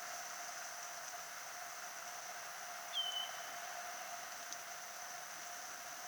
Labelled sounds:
European Golden Plover (Pluvialis apricaria)
- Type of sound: call, flight call
- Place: Coddstown, Wexford, County Wexford, Ireland
- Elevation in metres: 0
- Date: 2023-12-18 06:00
- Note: One call, nocturnal